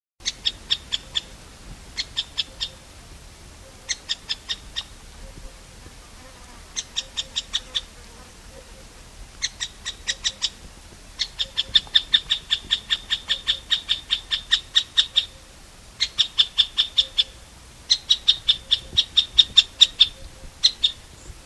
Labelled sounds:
Middle Spotted Woodpecker (Dendrocoptes medius)
- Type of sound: alarm call, call
- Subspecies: medius
- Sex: female
- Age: juvenile
- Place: Belchovi nivi, Strelcha, Pazardzhik Province, Bulgaria
- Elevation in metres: 600
- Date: 2015-06-03 14:00